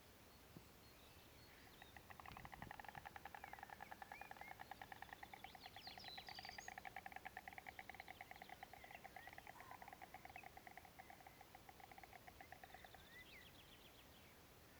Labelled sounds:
White Stork (Ciconia ciconia)
- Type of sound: call, flight call
- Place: Stupava, Malacky District, Bratislava Region, Slovakia
- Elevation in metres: 140
- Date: 2023-04-10 18:30
- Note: three storks over the occupied nest, clear sky, no wind, +14 degrees Celsius, high-passed